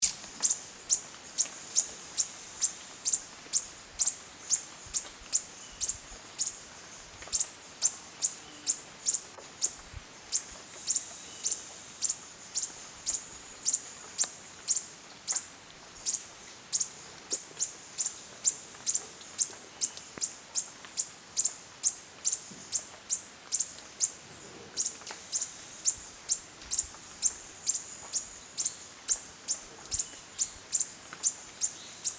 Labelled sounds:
Violet-tailed Sylph (Aglaiocercus coelestis)
- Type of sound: song
- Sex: female
- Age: adult
- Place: Mindo, Pichincha, Ecuador
- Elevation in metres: 2050
- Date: 2020-03-09 08:30